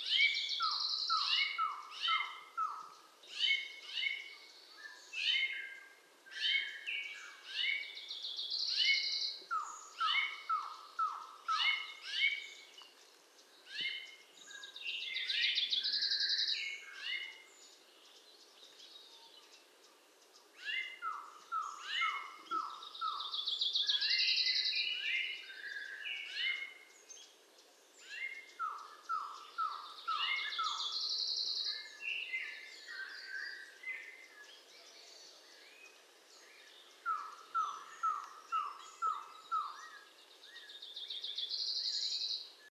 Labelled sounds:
White-throated Thrush (Turdus assimilis)
- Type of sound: call